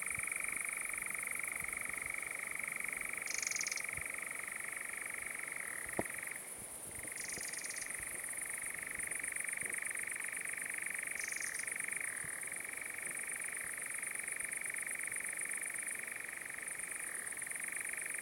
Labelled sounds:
European Nightjar (Caprimulgus europaeus)